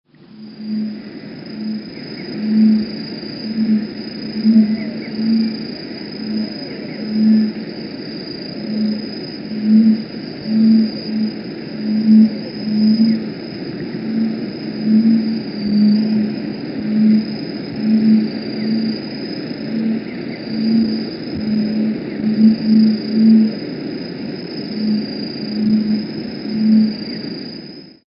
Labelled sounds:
Red-ruffed Fruitcrow (Pyroderus scutatus)
- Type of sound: song
- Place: PN Iguazu, Misiones, Argentina
- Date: 1999-11-17